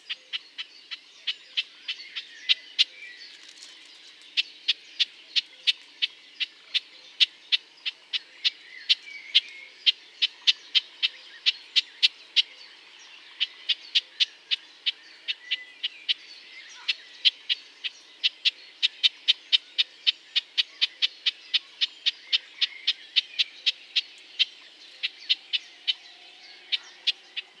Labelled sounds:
Garden Warbler (Sylvia borin)
- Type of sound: alarm call
- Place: Les Bréviaires, Yvelines, Île-de-France, France
- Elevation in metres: 170
- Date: 2019-05-31 06:00